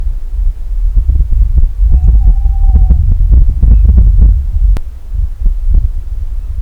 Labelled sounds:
Tawny Owl (Strix aluco)
- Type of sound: call, duet, song
- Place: Viggianello, Province of Potenza, Basilicata, Italy
- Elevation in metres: 1700
- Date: 2024-04-25 22:00
- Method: in the hand
- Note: I edited the recording only by deleting compromised sections. Beech forest with open areas, presence of snow and temperature between approximately -5 and 0 °C. Several interactions between more than two individuals. Between late afternoon and evening it snowed heavily without settling on the ground, the night was cold and the sky was clear